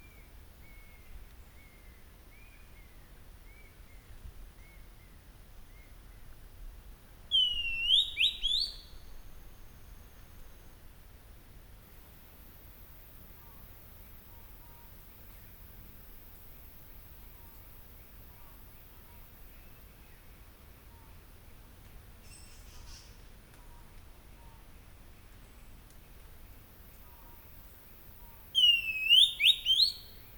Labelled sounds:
Russet-winged Schiffornis (Schiffornis stenorhyncha)
- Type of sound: song